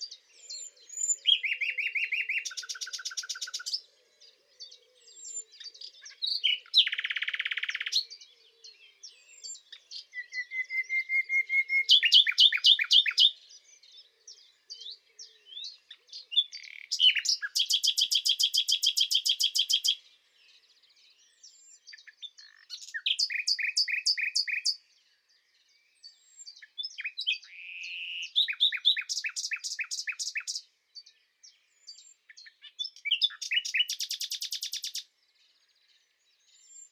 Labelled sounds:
Common Nightingale (Luscinia megarhynchos)
- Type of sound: song